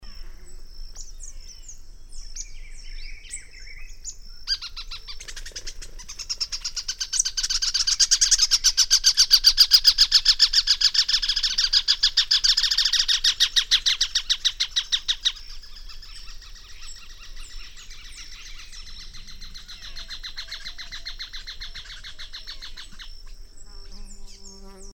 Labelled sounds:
Rufous-fronted Thornbird (Phacellodomus rufifrons)
- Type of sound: song
- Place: Chapada Diamantina. APA de Marimbus-Iraquara, Brazil
- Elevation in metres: 340
- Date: 2004-03-28 17:18
- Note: Secondary growth beside marshes. Same birds as in XC80845